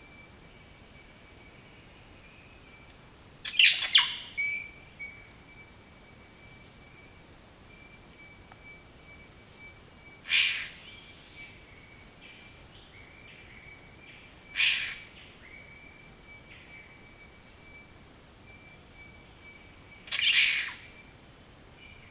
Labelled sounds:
Tooth-billed Bowerbird (Scenopoeetes dentirostris)
- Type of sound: song